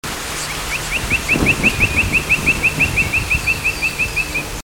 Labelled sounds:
Point-tailed Palmcreeper (Berlepschia rikeri)
- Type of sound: song
- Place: Suriname